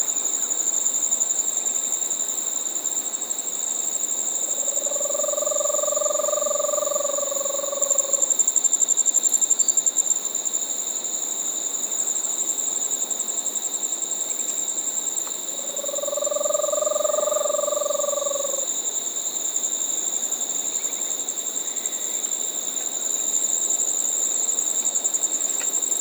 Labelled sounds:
Eastern Screech Owl (Megascops asio)
- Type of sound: song